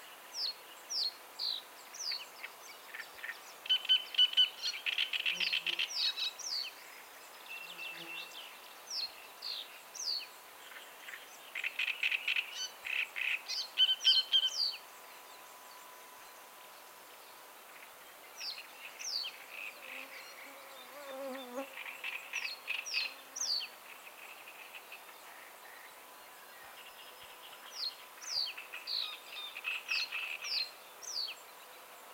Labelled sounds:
Common Reed Bunting (Emberiza schoeniclus)
- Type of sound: song
- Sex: male
- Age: adult
- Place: Dubrava, Brescki rajon, Brest Region, Belarus
- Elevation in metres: 160
- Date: 2023-05-31 07:29
- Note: What do you think, is it Common Reed Bunting's song?